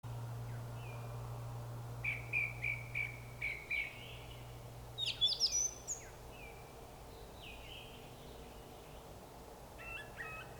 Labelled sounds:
Song Thrush (Turdus philomelos)
- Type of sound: song
- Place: Surgutsky District, Khanty-Mansiyskiy avtonomnyy okrug, Russian Federation
- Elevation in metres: 70
- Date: 2018-05-28 18:00